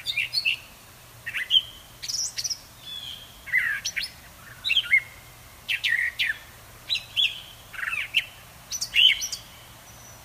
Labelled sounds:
Brown Thrasher (Toxostoma rufum)
- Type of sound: song